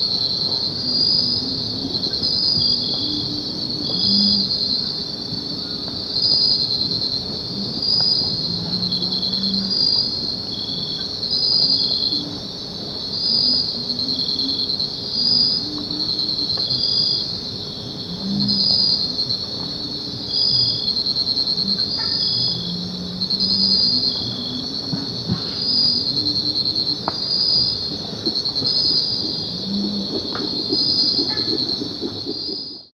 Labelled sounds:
Salvin's Curassow (Mitu salvini)
- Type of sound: song